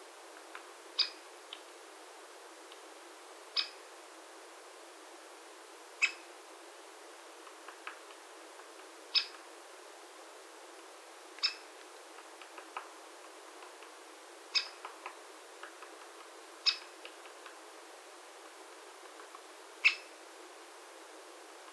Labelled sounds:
Great Spotted Woodpecker (Dendrocopos major)